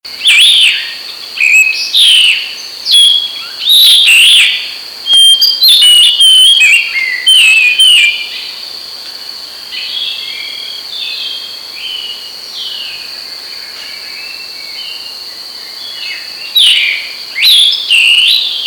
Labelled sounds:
Spot-throat (Modulatrix stictigula)
- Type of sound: song
- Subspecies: pressa
- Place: Nyumbanitu, Udzungwa Mts, Iringa Region, Tanzania
- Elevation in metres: 1720
- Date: 1992-03-24 06:28
- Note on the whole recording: Two individuals 'answering' each other